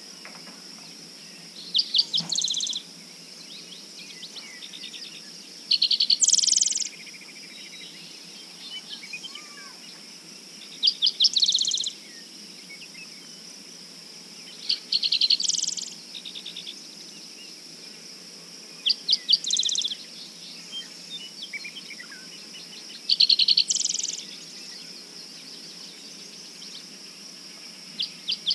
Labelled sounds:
Spotted Towhee (Pipilo maculatus)
- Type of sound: song